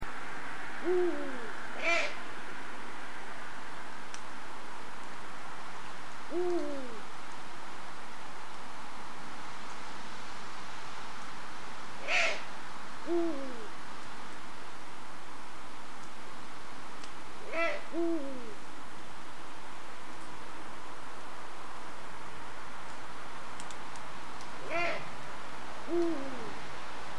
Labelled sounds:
Eurasian Eagle-Owl (Bubo bubo)
- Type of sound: call, copulation calls, song
- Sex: female, male
- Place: Flüh, Dorneck, Solothurn, Switzerland
- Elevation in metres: 420
- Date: 2017-02-08 18:00